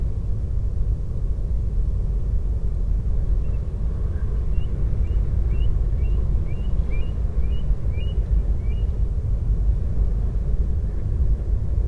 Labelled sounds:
Eurasian Stone-curlew (Burhinus oedicnemus)
- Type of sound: nocturnal flight call
- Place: Devesa de L'Albufera, Valencia, Spain
- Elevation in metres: 0
- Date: 2022-02-16 03:30